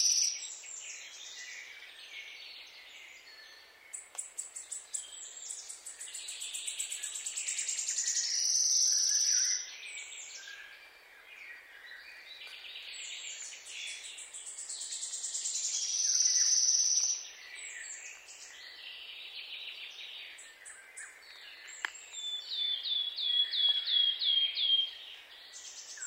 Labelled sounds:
Wood Warbler (Phylloscopus sibilatrix)
- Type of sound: song